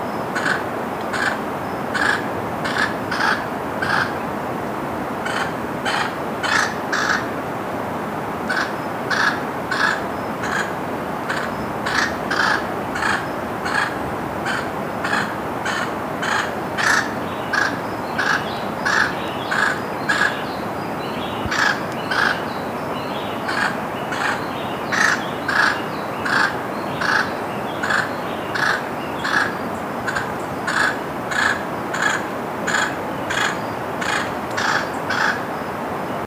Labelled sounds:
Yellow-browed Toucanet (Aulacorhynchus huallagae)
- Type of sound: song